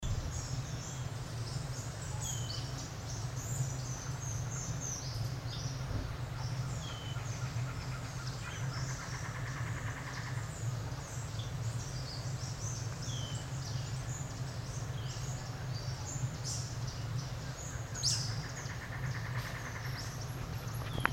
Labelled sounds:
Black-headed Trogon (Trogon melanocephalus)
- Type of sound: song
- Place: Río Santiago Nature Resort, Masica, Atlántida, Honduras
- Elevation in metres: 160
- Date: 2016-02-04 08:30